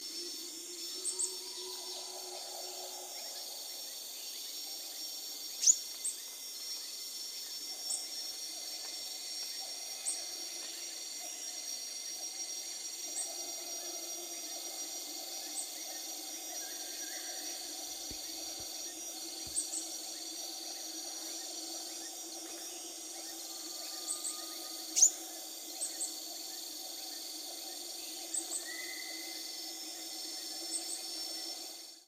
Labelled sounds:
Yellow-breasted Flowerpecker (Prionochilus maculatus)
- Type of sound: call
- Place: Sungai Relau, Pahang, Malaysia
- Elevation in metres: 168
- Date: 2011-08-31 09:59
- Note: Replaces XC87053